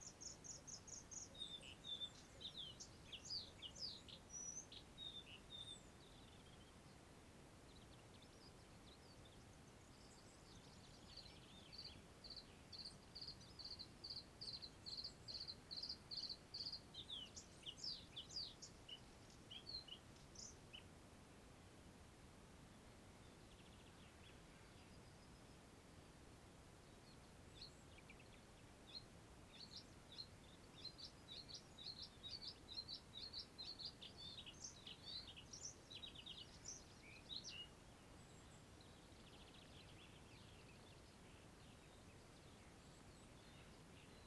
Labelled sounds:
Bluethroat (Luscinia svecica)
- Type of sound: song